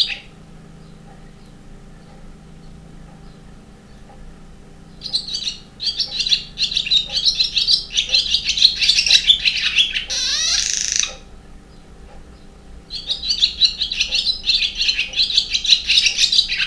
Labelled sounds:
Barn Swallow (Hirundo rustica)